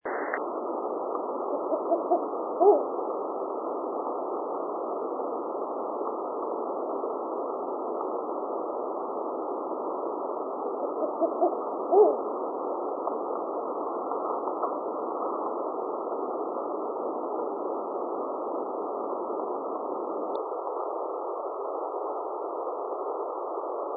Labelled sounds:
Black-banded Owl (Strix huhula)
- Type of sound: song
- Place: Jordão, Acre, Brazil
- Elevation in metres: 300
- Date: 2010-07-24 05:00
- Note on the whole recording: land forest. At the same area there was also C. virgata